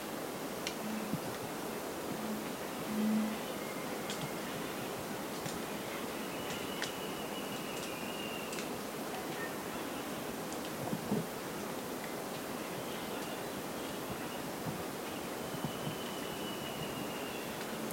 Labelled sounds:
Red-ruffed Fruitcrow (Pyroderus scutatus)
- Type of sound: song